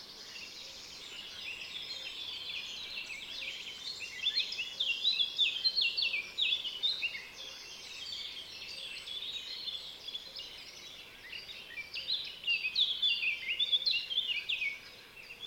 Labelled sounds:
Eurasian Blackcap (Sylvia atricapilla)
- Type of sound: song